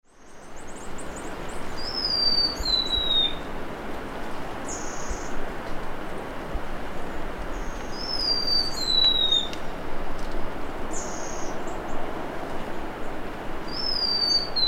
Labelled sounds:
Buff-breasted Mountain Tanager (Dubusia taeniata)
- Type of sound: song
- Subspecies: taeniata
- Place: Reserva Tapichalaca, Zamora Chinchipe, Ecuador
- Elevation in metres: 2500
- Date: 2016-08-18 16:30